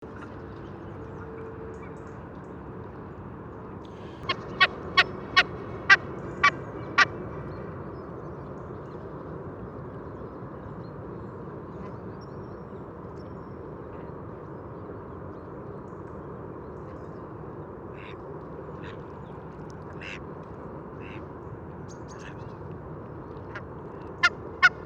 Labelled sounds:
Barnacle Goose (Branta leucopsis)
- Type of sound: call
- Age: adult
- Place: Bois de Vincennes, Paris, Île-de-France, France
- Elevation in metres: 60
- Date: 2019-11-30 08:00